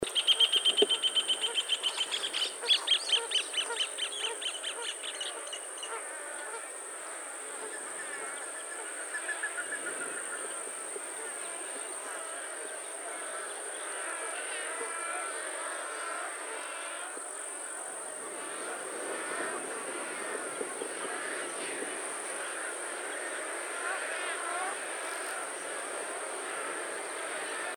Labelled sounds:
Wood Stork (Mycteria americana)
- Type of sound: begging call, flight call
- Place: La Verde, Estancia El Cutal, Beni Department, Bolivia
- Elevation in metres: 140
- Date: 2014-09-05 11:00
- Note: Natural flight calls (the honks overlapping the duet of Furnarius rufus at start) from a flyover juvenile, as well as begging calls from large nesting colony along shore of shallow lake